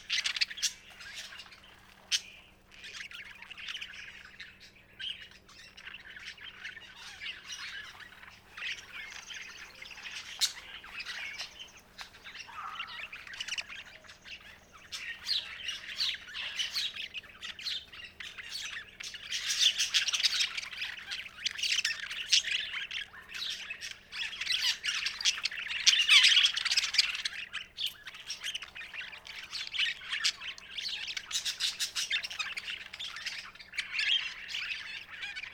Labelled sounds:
Budgerigar (Melopsittacus undulatus)
- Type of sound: call